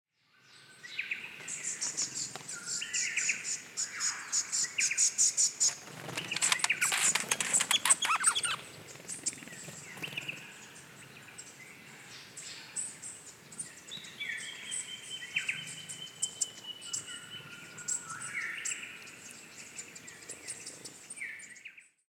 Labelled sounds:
Striated Thornbill (Acanthiza lineata)
- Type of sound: call
- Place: Mummel Gulf National Park, New South Wales, Australia
- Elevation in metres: 1200
- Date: 2020-06-25 08:30